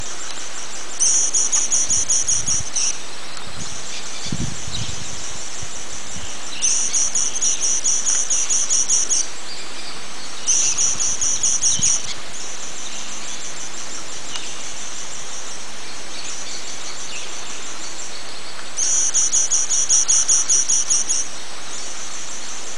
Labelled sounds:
White-throated Hummingbird (Leucochloris albicollis)
- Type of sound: song
- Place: Petrolândia, Santa Catarina, Brazil
- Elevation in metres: 900
- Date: 2010-09-11 15:30